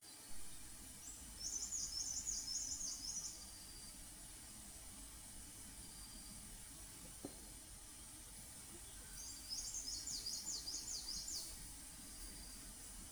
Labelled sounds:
Hartert's Leaf Warbler (Phylloscopus goodsoni)
- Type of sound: song
- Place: Hangzhou, Zhejiang, China
- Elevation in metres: 600
- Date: 2023-06-04 06:09